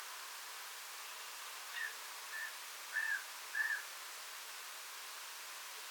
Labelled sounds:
Black-headed Gull (Chroicocephalus ridibundus)
- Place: Maresme (near El Masnou), Barcelona, Catalunya, Spain
- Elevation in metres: 40
- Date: 2021-02-28 00:35
- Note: Recorded in the middle of a little village, 500m from the seashore Noise reduction and highpass filter of Audacity